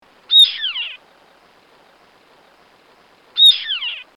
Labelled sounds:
Yellow-headed Caracara (Milvago chimachima)
- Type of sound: call
- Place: Barroca - Serra da Moeda MG, Brazil
- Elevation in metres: 1037
- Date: 2007-02-07 10:13
- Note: Alarm